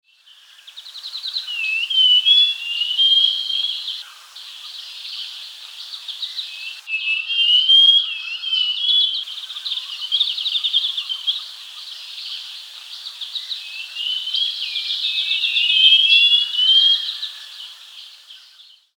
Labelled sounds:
Scaly-crowned Babbler (Malacopteron cinereum)
- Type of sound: song
- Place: Cat Tien National Park, Cochinchina, Vietnam
- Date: 2003-02-28